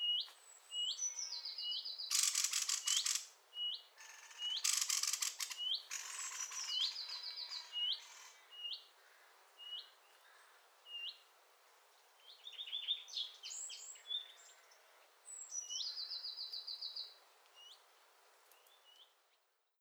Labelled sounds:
Mistle Thrush (Turdus viscivorus)